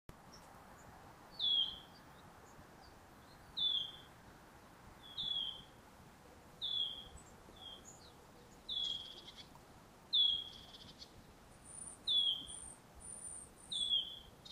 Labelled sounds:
Wood Warbler (Phylloscopus sibilatrix)
- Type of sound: call
- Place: Dahme-Spreewald (near Heidesee), Brandenburg, Germany
- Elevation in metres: 50
- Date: 2015-07-29 06:55